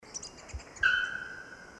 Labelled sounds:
Bay-ringed Tyrannulet (Phylloscartes sylviolus)
- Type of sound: call
- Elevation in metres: 200
- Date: 1996-09-06 9:30
- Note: notas de contacto, estrofa más larga de lo habitual, pero también frecuente: "Chi-di, di,di,di,di,di"; corresponden a una serie de cortes de una misma grabación de varios minutos. Pareja en estrecho contacto, alimentándose a unos 15 m alto en copa de Peltophorum dubium